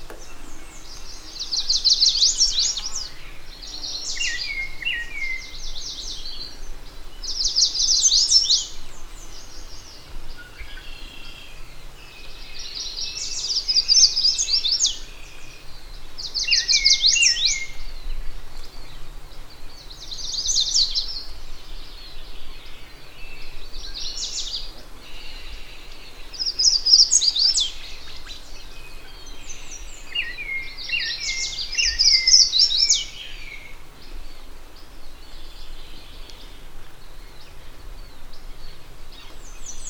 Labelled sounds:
Baltimore Oriole (Icterus galbula)